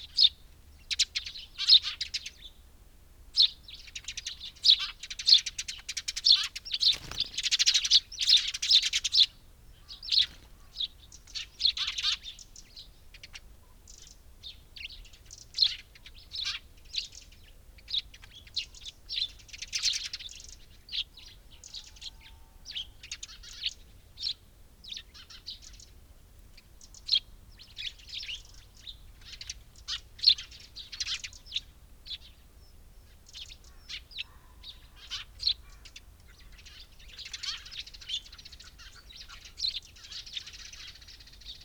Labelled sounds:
Eurasian Tree Sparrow (Passer montanus)
- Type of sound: call